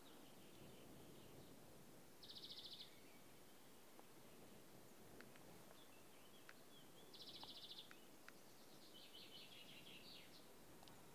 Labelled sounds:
Eastern Bonelli's Warbler (Phylloscopus orientalis)
- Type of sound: song
- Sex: male
- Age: adult
- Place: Dadia Forest National Park Thrace, Greece
- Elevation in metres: 200
- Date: 2022-05-16 12:30
- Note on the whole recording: On the edge of an oak grove with Quercus petraea within a pine forest with Pinus nigra & P. brutia Recorded with Zoom H4N Pro